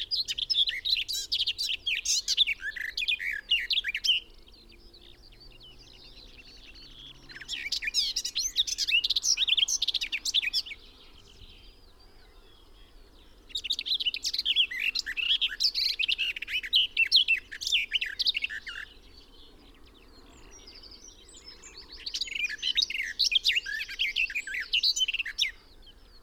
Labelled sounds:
Garden Warbler (Sylvia borin)
- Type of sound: song